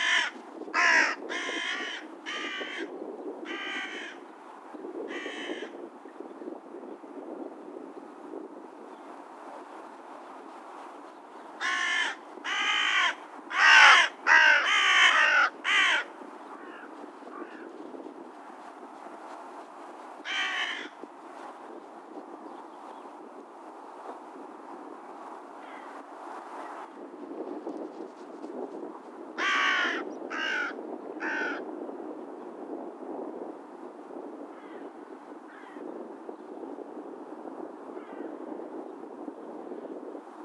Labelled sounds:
Carrion Crow (Corvus corone)
- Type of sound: call